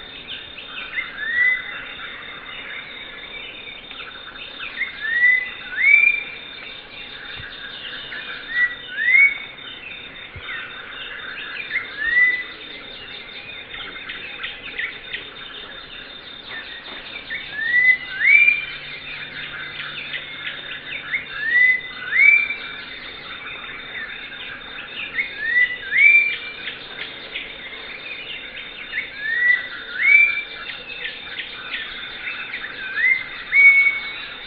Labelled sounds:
Tanzanian Illadopsis (Illadopsis distans)